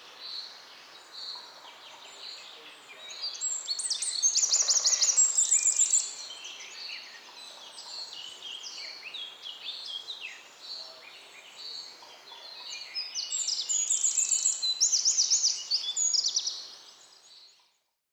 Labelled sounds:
Eurasian Wren (Troglodytes troglodytes)
- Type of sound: song